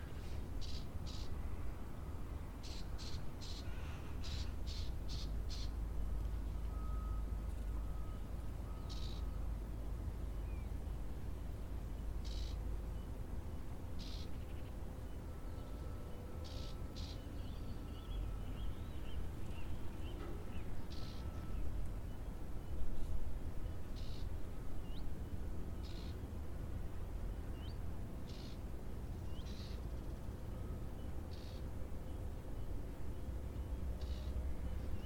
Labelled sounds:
Eurasian Reed Warbler (Acrocephalus scirpaceus)
- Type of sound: call
- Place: Alt Camp (near El Pla de Santa Maria), Tarragona, Catalunya, Spain
- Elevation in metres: 320
- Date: 2020-09-04 08:30